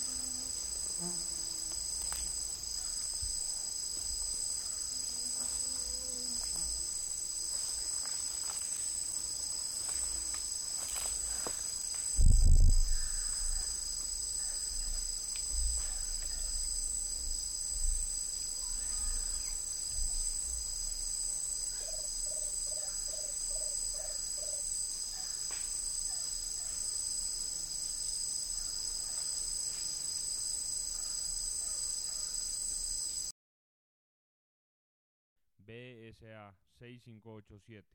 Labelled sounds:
Lemon-throated Barbet (Eubucco richardsoni)